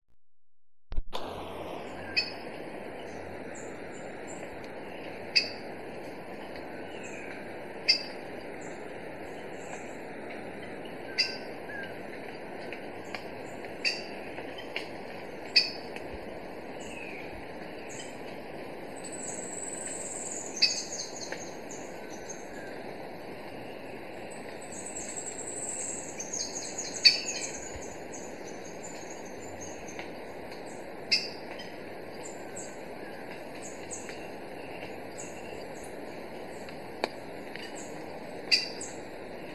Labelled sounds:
Grass-green Tanager (Chlorornis riefferii)
- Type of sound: call
- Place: Ecuador Bellavista, Pichincha, Ecuador
- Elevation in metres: 2300
- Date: 2013-03-05 09:30